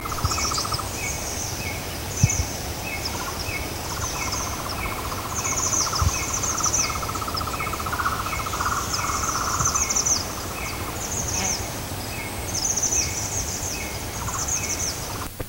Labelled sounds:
Sunda Minivet (Pericrocotus miniatus)
- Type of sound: call
- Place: Licin, Banyuwangi, Jawa Timur, Indonesia
- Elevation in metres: 900
- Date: 1990-06-27 13:14